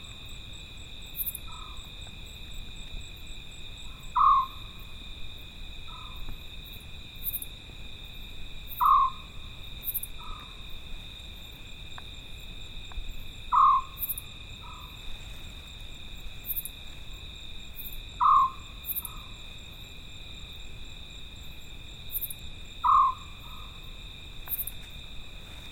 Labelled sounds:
African Scops Owl (Otus senegalensis)
- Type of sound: call